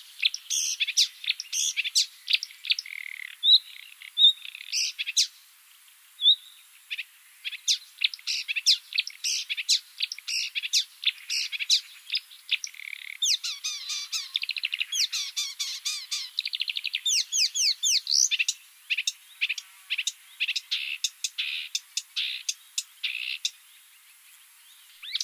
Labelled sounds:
Marsh Warbler (Acrocephalus palustris)
- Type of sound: song